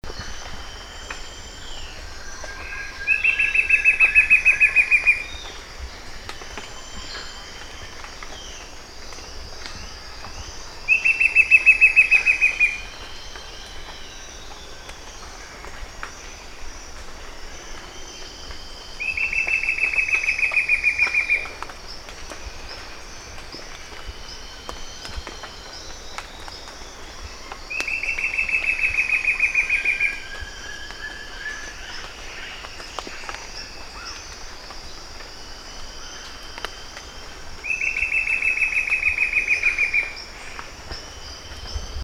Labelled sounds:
East Amazonian Fire-eye (Pyriglena leuconota)
- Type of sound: song
- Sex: male
- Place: Novo Repartimento, Pará, Brazil
- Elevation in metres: 90
- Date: 2015-01-16 08:30